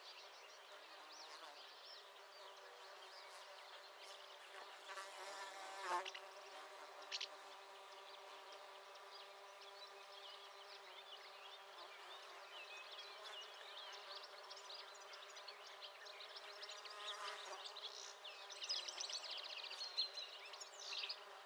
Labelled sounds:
Marsh Warbler (Acrocephalus palustris)
- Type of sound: song